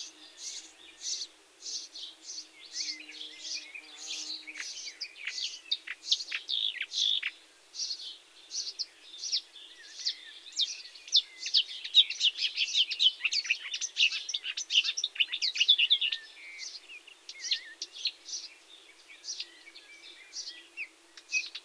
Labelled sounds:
Marsh Warbler (Acrocephalus palustris)
- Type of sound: song